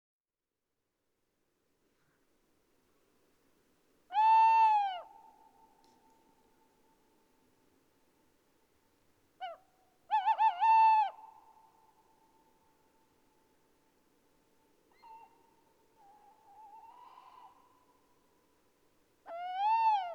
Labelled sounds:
Tawny Owl (Strix aluco)
- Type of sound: call, song
- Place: Kashult, Rosendala, Karlsborg, Västra Götaland, Sweden
- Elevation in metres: 130
- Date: 2015-03-21 21:16